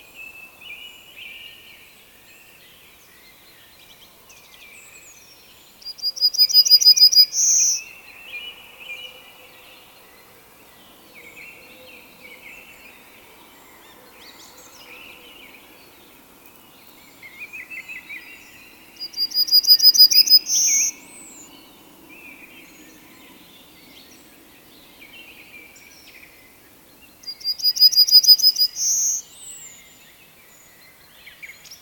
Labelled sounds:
Yellowhammer (Emberiza citrinella)
- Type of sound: song